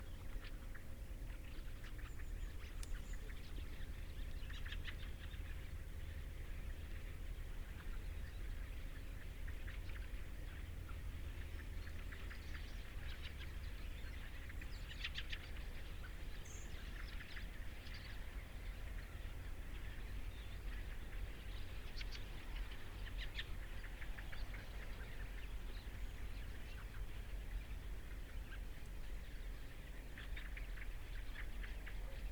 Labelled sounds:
Fieldfare (Turdus pilaris)
- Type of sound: call, flight call
- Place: Ryedale District (near Helperthorpe), North Yorkshire, England, United Kingdom
- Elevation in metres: 80
- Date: 2018-12-24 09:37
- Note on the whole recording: Fieldfare call ... not filtered ... parabolic ... background noise ... a flock of 200+ birds